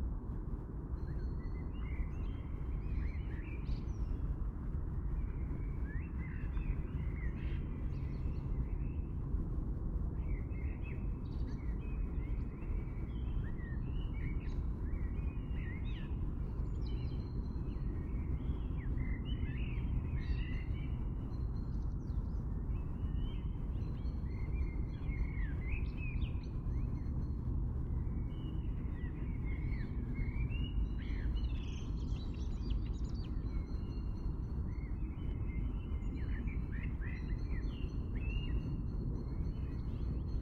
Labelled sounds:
Common Blackbird (Turdus merula)
- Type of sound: song